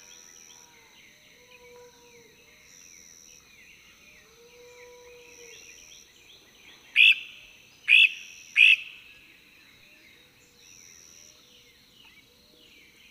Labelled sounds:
Great Crested Flycatcher (Myiarchus crinitus)
- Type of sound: call